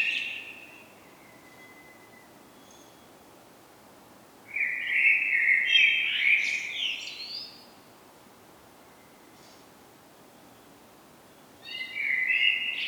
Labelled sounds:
Common Blackbird (Turdus merula)
- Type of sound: song